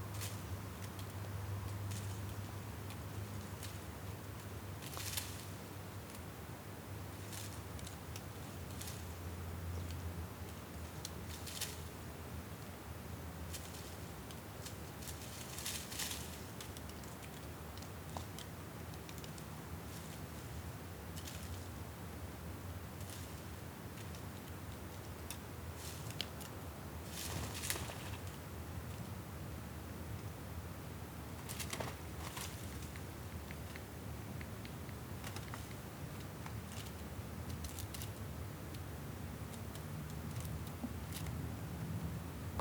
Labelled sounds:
Great Spotted Woodpecker (Dendrocopos major)
- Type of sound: foraging sound